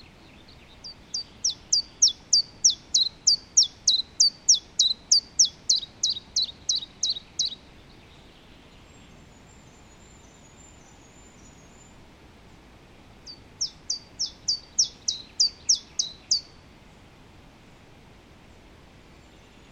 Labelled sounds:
Common Chiffchaff (Phylloscopus collybita)
- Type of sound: song